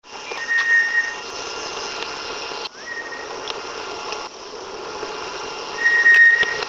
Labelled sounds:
Cinereous Tinamou (Crypturellus cinereus)
- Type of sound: Call
- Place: Sacha Lodge, Rio Napo, Orellana, Ecuador
- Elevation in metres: 120
- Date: 2005-08-15
- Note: Two birds along a creek bed in Varzea forest, recorded with tape dictaphone and converted to digital